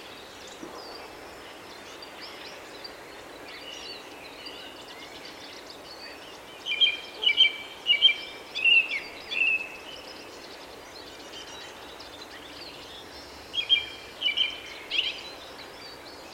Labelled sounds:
Song Thrush (Turdus philomelos)
- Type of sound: song